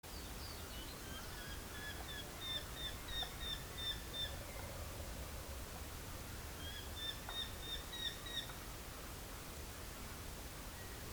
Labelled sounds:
Eurasian Hobby (Falco subbuteo)
- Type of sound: call
- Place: Gornomariyskiy Rayon, Mari El Republic, Russian Federation
- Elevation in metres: 60
- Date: 2018-05-12 05:30